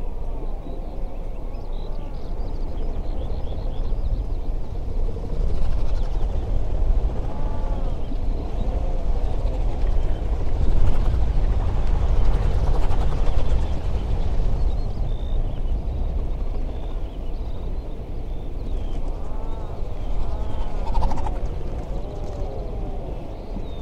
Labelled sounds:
Atlantic Puffin (Fratercula arctica)
- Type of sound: song